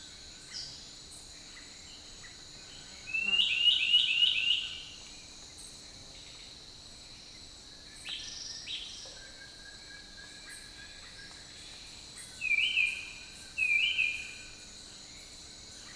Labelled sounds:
Lawrence's Thrush (Turdus lawrencii)